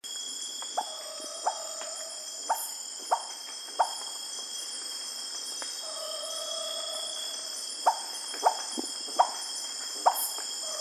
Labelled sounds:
Large Frogmouth (Batrachostomus auritus)
- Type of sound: song
- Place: Way Kambas NP, Lampung, Sumatra, Indonesia
- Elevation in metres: 50
- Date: 2009-07-10